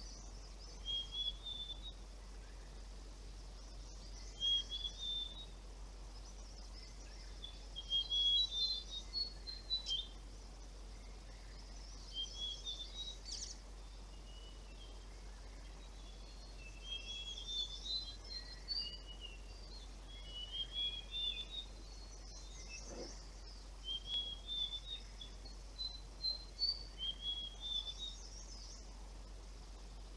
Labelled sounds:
Large Niltava (Niltava grandis)
- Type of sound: song